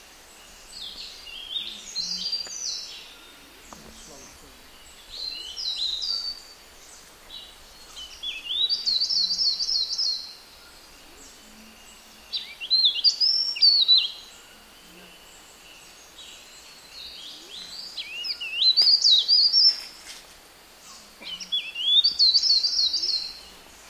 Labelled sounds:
Lompobattang Leaf Warbler (Phylloscopus sarasinorum)
- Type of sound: call, song
- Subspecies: nesophilus
- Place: Gunung Ambang, Sulawesi, Indonesia
- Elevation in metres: 1300
- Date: 2013-09-24 10:00